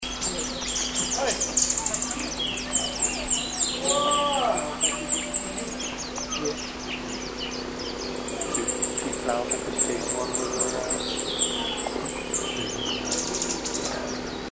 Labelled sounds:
Golden-rumped Flowerpecker (Dicaeum annae)
- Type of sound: call
- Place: Golo Lusang, Flores, Indonesia
- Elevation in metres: 1100
- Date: 2015-06-24 09:30